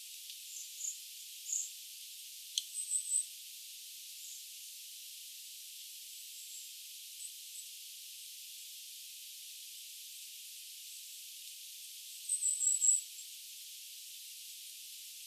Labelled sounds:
Goldcrest (Regulus regulus)
- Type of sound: call